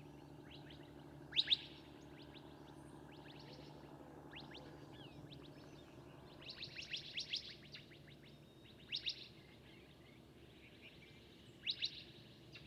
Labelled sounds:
Curve-billed Thrasher (Toxostoma curvirostre)
- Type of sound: call